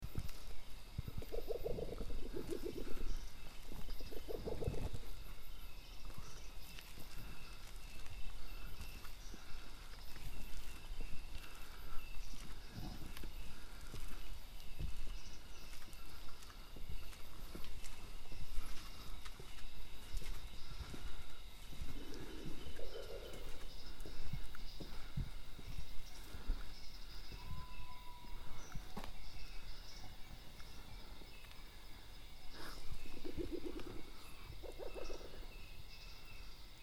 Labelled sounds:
Tawny-browed Owl (Pulsatrix koeniswaldiana)
- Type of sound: song
- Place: São Luiz do Paraitinga, São Paulo, Brazil
- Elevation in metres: 1000
- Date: 2011-11-13 01:00